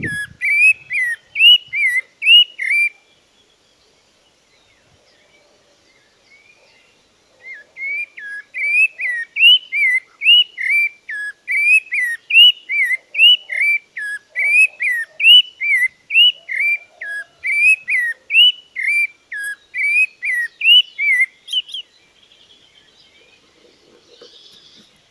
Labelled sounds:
Rufous-bellied Thrush (Turdus rufiventris)
- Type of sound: song